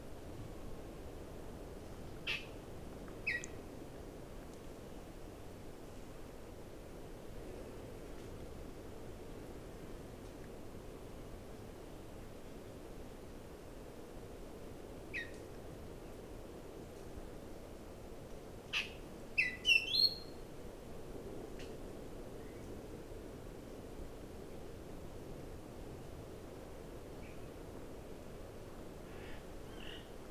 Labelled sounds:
Cook Reed Warbler (Acrocephalus kerearako)
- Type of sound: call, song
- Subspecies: kerearako
- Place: Mangaia, Puna Keia, New Zealand
- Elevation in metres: 50
- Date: 2017-03-13 11:00
- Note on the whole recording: Common denizen in a variety of habitats, this individual was my first encounter: this one on the interior plateau in thick forest. (same individual)